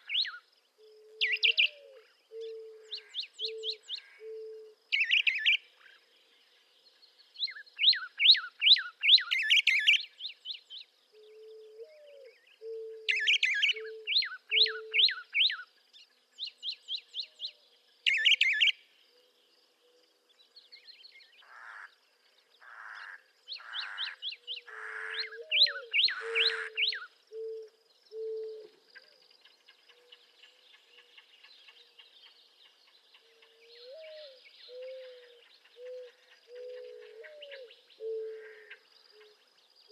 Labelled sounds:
Pyrrhuloxia (Cardinalis sinuatus)
- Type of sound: song